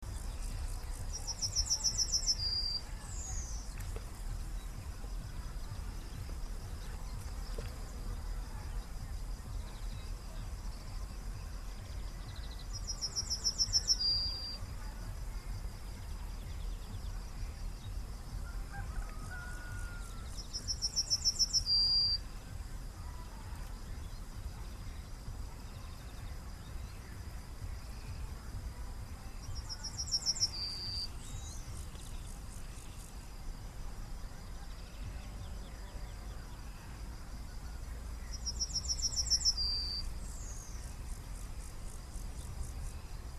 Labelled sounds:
Yellowhammer (Emberiza citrinella)
- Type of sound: song
- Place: Donões, Montalegre, Vila Real, Portugal
- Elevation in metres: 950
- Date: 2018-07-08 15:30